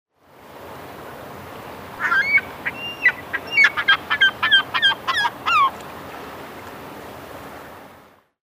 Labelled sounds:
American Herring Gull (Larus smithsonianus)
- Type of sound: call
- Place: Boddeker Road, Galveston County, Texas, United States
- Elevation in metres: 0
- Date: 2017-12-11 15:08
- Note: adult